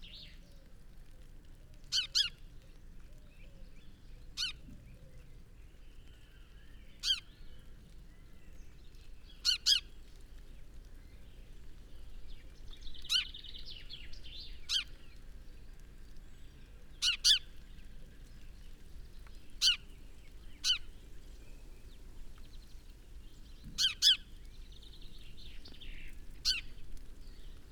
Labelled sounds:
Eurasian Tree Sparrow (Passer montanus)
- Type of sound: call